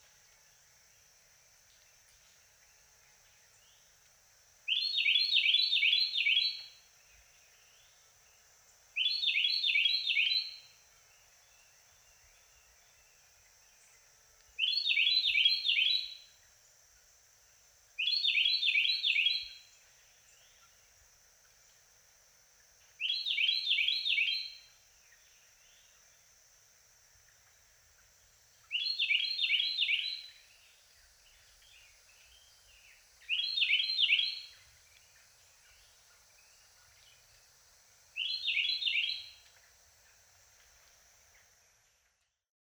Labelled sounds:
Carolina Wren (Thryothorus ludovicianus)
- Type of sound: song